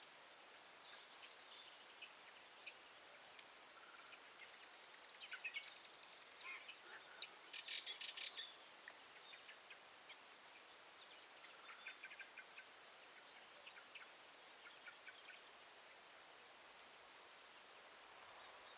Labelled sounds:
European Robin (Erithacus rubecula)
- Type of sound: call